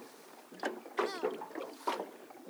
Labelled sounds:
Great Shearwater (Ardenna gravis)
- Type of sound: call
- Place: Baie d'Audierne, France
- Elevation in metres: 0
- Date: 2023-09-03 13:00
- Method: in the hand